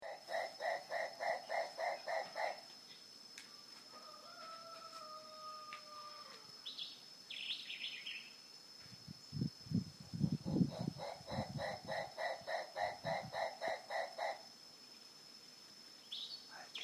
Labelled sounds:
Knysna Turaco (Tauraco corythaix)
- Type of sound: call
- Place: Grahamstown, Western District, Eastern Cape, South Africa
- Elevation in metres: 750
- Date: 2017-12-08 13:10
- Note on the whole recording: Typical low, rasping call of Knysna Turaco, common forest frugivore